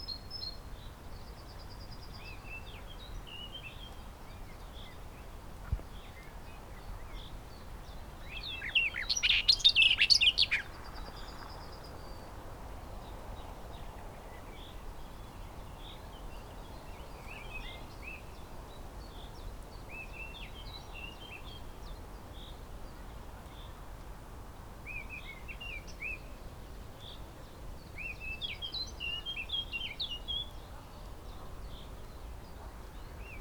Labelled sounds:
Barred Warbler (Curruca nisoria)
- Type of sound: song